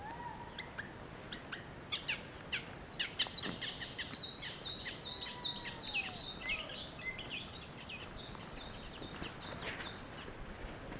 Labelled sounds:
Colombian Mountain Grackle (Macroagelaius subalaris)
- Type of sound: song
- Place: Soata (Reserva de Aves para Amazilia castaneiventris y Macroagelaius), Colombia
- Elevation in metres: 2400
- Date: 2012-06-12 09:00